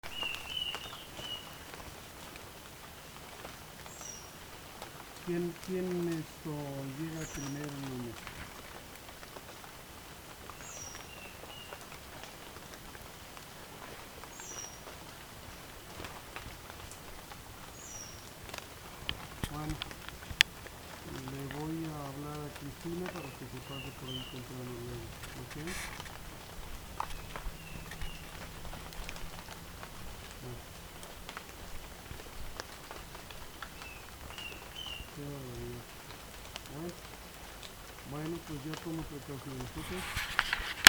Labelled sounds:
Cundinamarca Antpitta (Grallaria kaestneri)
- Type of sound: song
- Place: farallones de Medina, cundinamarca, Colombia
- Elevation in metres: 1900
- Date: 2011-10-05 08:00